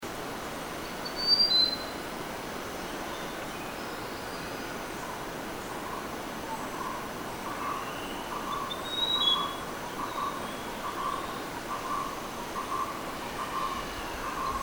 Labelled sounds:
Mountain Tailorbird (Phyllergates cucullatus)
- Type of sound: song
- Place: Bukit Fraser, border of Pahang and Selangor, Malaysia
- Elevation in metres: 1300
- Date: 2009-09-26 15:00